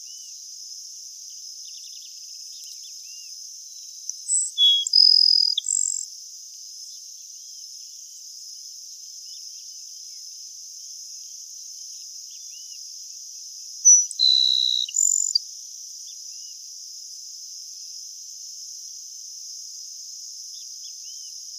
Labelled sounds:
Grassland Sparrow (Ammodramus humeralis)
- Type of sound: song